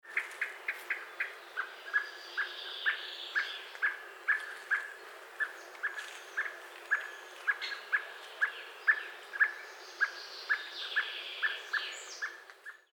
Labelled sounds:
Common Blackbird (Turdus merula)
- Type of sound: alarm call
- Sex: male
- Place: Gmina Lipowiec Kościelny, mławski, mazowieckie, Poland
- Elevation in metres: 180
- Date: 2014-05-26 11:00
- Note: Reaction to the pine marten. Habitat: mixed forest